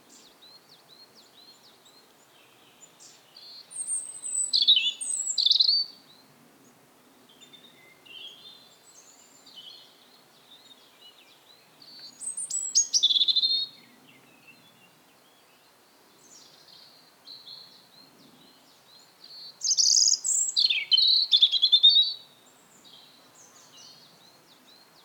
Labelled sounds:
European Robin (Erithacus rubecula)
- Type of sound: song